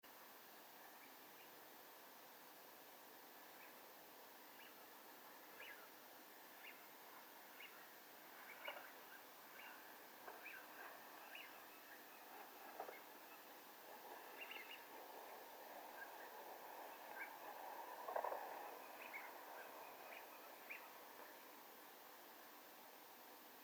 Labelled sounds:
Eurasian Wigeon (Mareca penelope)
- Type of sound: nocturnal flight call
- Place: Coulaines, Sarthe, Pays de la Loire, France
- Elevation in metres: 50
- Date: 2020-04-04 00:30